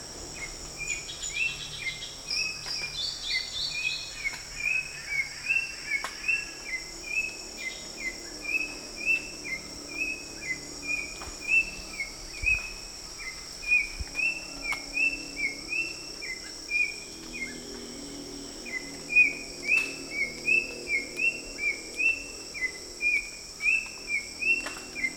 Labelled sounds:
Olive Flyrobin (Kempiella flavovirescens)
- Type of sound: song
- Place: FakFak Mountains, Papua, Indonesia
- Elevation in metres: 600
- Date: 2012-08-31 13:20